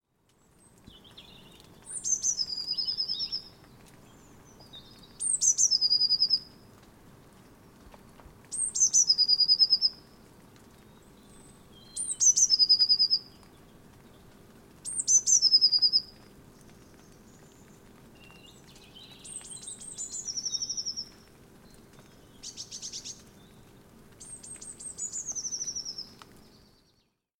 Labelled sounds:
Eurasian Blue Tit (Cyanistes caeruleus)
- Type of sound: song
- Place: Ireland (near Bangor), Ards and North Down, Northern Ireland, United Kingdom
- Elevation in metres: 40
- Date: 2021-01-24 06:30
- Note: In the course of trying to record a Robin singing in pre-dawn darkness (at 0630hrs) I disturbed a Blue Tit. The bird approached me on the far side of a thick hedge and 'sang'. This is actually not as bizarre as it sounds - Blue Tits (exclusively males?) quite often use song as a vocalisation that seems connected with relieving stress - or drawing attention to a situation they find stressful. Such as a human night prowler! After several pure 'song salvos' the bird retreats and, as it does so, you can hear its more typical 'narky' alarm signature at 0:22